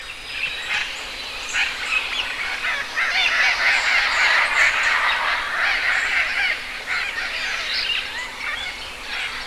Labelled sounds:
Lilac-crowned Amazon (Amazona finschi)
- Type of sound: call
- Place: La Maria, Colima, Mexico
- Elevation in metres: 1200
- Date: 2002-03-27 10:30